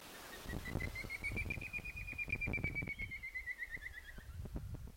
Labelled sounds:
Ivory-billed Woodcreeper (Xiphorhynchus flavigaster)
- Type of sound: song
- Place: Sendero Potosí., Nicaragua
- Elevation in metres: 380
- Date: 2016-05-11 17:00